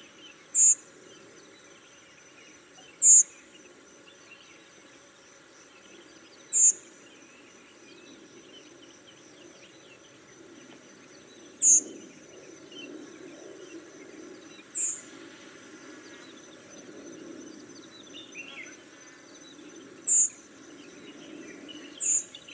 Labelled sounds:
Eyebrowed Thrush (Turdus obscurus)